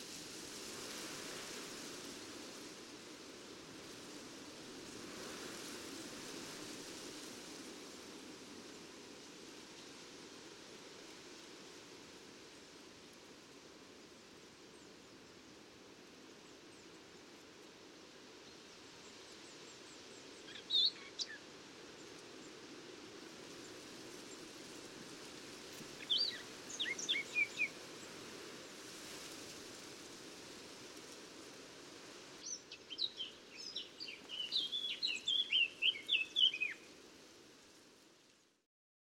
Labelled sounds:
Eurasian Blackcap (Sylvia atricapilla)
- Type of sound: song